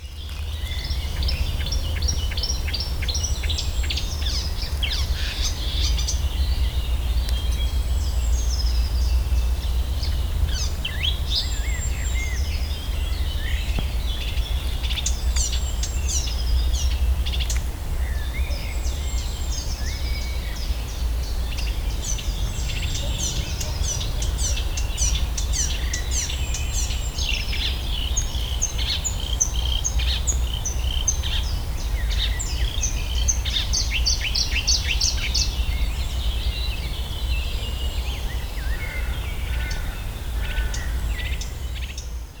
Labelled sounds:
Marsh Warbler (Acrocephalus palustris)
- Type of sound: call, song
- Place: Chevry, Ain, France
- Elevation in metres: 460
- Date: 2013-05-30 09:00